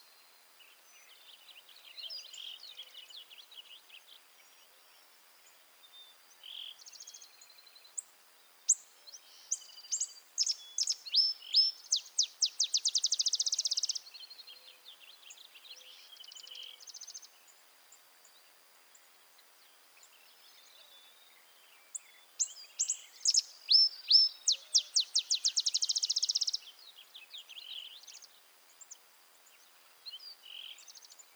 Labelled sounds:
Botteri's Sparrow (Peucaea botterii)
- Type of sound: song